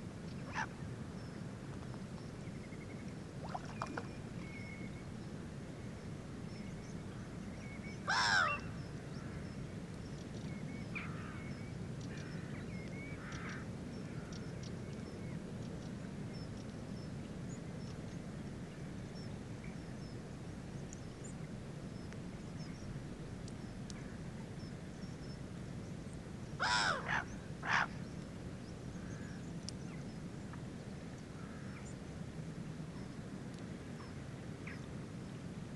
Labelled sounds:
Black-headed Gull (Chroicocephalus ridibundus)
- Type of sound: flight call